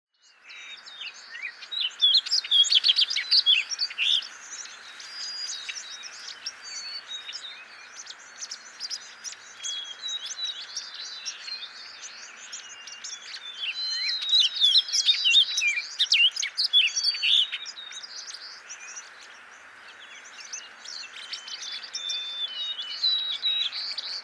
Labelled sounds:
Orchard Oriole (Icterus spurius)
- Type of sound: song
- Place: Tawas Point, Michigan, United States
- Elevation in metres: 180
- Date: 2011-05-16 10:18